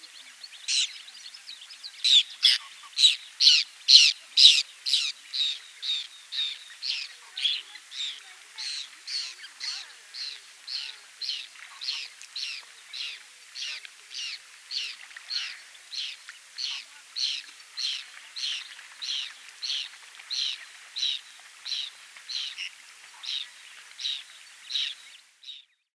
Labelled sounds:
Whiskered Tern (Chlidonias hybrida)
- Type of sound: begging call